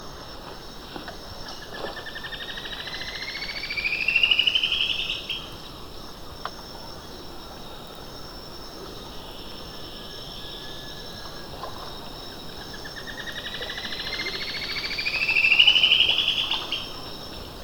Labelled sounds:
Striped Woodcreeper (Xiphorhynchus obsoletus)
- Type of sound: song
- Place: Moises trail, Sao Gabriel da Cachoeira, Amazonas, Brazil
- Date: 2006-07-21 06:15
- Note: ID certainty 100%. (Archiv. tape 392 side B track 37 seq. A)